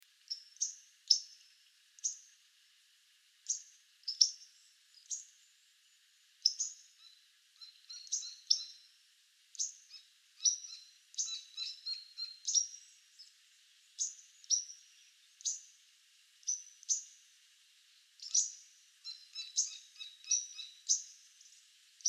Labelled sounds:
Blue Grosbeak (Passerina caerulea)
- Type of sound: begging call, call
- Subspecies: interfusa
- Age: adult, juvenile
- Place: San Bernardino National Wildlife Refuge, Cochise County, Arizona, United States
- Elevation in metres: 1100
- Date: 2019-09-20 07:16
- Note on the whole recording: two barely-fledged, not full-sized, dependent juveniles, an adult also calling off to the side